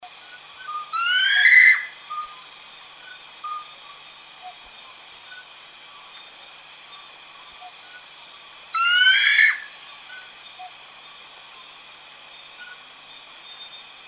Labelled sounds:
Buffy Fish Owl (Ketupa ketupu)
- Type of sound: call
- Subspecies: ketupu
- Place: Danum Valley Field Centre, Danum Valley, Sabah, Borneo, Malaysia
- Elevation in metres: 160
- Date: 2008-06-24